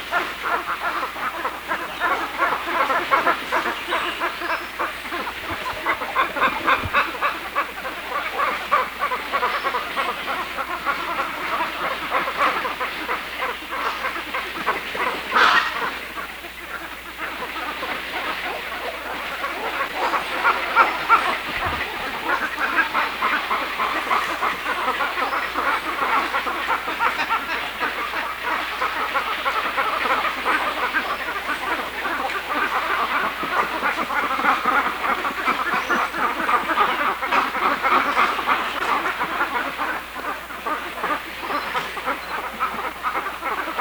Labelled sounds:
Boat-billed Heron (Cochlearius cochlearius)
- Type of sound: call